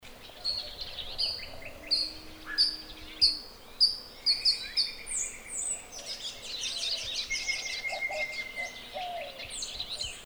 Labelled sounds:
Abert's Towhee (Melozone aberti)
- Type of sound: call, duet, flight call
- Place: Buenos Aires National Wildlife Refuge, Pima County, Arizona, United States
- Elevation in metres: 1000
- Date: 2010-08-11 07:46